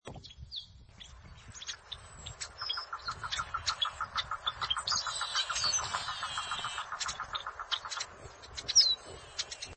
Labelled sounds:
Dark-billed Cuckoo (Coccyzus melacoryphus)
- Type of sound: call
- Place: Castelli, Provincia de Buenos Aires, Argentina
- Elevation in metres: 10
- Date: 1998-10-31 08:00